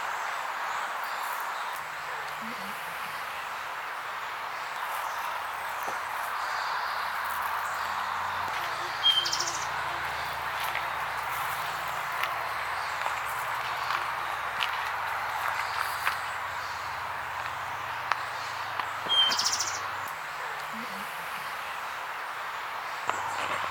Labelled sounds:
Spotted Towhee (Pipilo maculatus)
- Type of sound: call